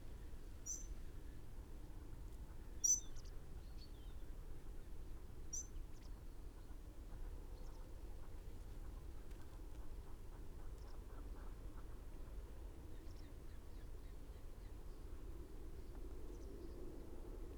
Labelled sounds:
Dunnock (Prunella modularis)
- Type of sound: call
- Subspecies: occidentalis
- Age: adult
- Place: Ryedale District, (near West Lutton), North Yorkshire, England, United Kingdom
- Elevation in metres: 100
- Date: 2020-10-27 06:21